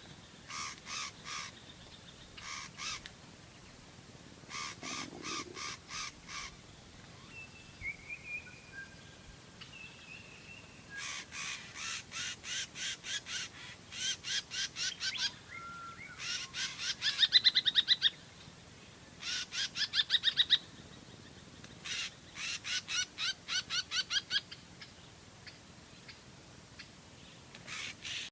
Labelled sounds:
White-plumed Honeyeater (Ptilotula penicillata)
- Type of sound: call